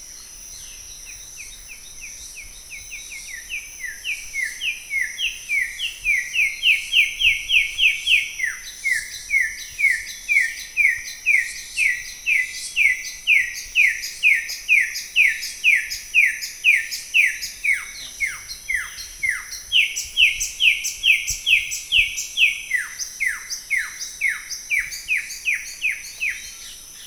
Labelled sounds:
Olive Tanager (Chlorothraupis frenata)
- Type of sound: song